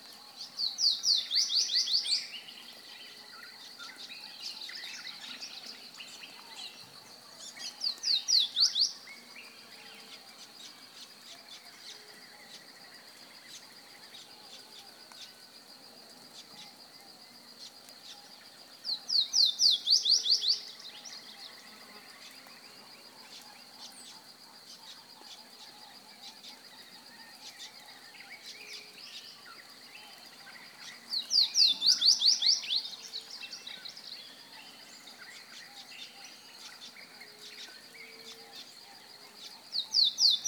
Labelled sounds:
Cinnamon-rumped Seedeater (Sporophila torqueola)
- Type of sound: song